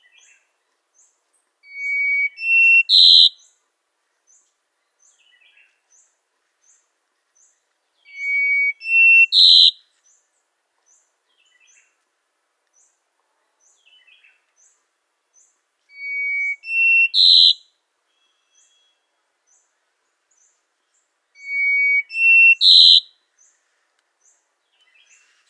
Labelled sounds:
Chestnut-breasted Wren (Cyphorhinus thoracicus)
- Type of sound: song